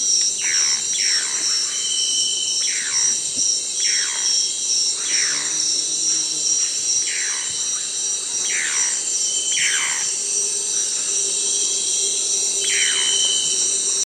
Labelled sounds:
Reddish-winged Bare-eye (Phlegopsis erythroptera)
- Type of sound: call
- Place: San Lorenzo, Loreto, Peru
- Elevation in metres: 160
- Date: 2022-11-05 09:30